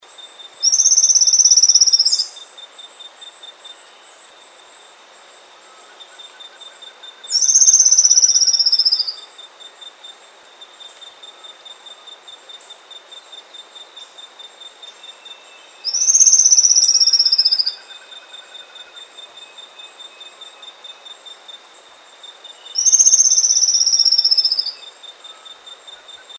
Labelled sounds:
Foothill Stipplethroat (Epinecrophylla spodionota)
- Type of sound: song
- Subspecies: spodionota
- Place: Loreto Road, Napo, Ecuador
- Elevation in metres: 1150
- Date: 2002-06-23 07:30